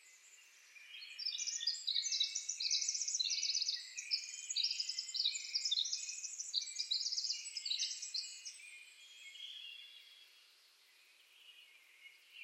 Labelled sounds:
Pacific Wren (Troglodytes pacificus)
- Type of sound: song